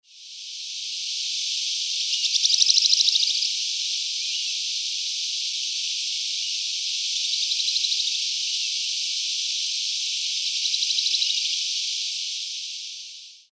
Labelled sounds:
Cordilleran Canastero (Asthenes modesta)
- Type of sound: song
- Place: PN Lanin, Paso Tromen, Nuequen, Argentina
- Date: 2004-06-02